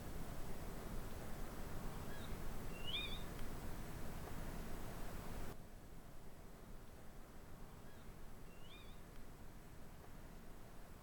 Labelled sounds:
Northern Lapwing (Vanellus vanellus)
- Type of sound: call, flight call, nocturnal flight call
- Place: Stiens, Leeuwarden, Friesland, Netherlands
- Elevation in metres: 0
- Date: 2021-10-12 21:29